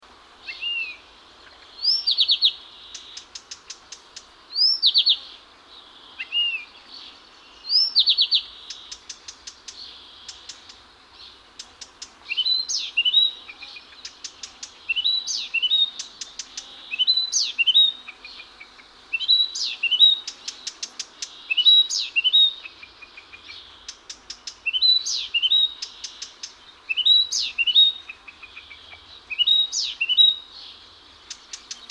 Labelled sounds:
Blyth's Reed Warbler (Acrocephalus dumetorum)
- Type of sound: song
- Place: Priuralsky District, Yamalo-Nenets Autonomous Okrug, Russian Federation
- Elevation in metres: 10
- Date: 2006-06-29 07:00
- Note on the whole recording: Lush vegetation close to the banks of river Ob. The species is not common this far north, but the distribution map for the species is quite wrong. It is a common species in large areas north of the mapped range